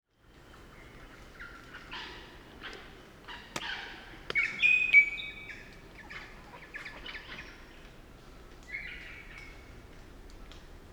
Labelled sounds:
Crimson Rosella (Platycercus elegans)
- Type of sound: call, song
- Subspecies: elegans
- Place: Gloucester Tops, New South Wales, Australia
- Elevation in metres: 1200
- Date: 2021-03-06 14:30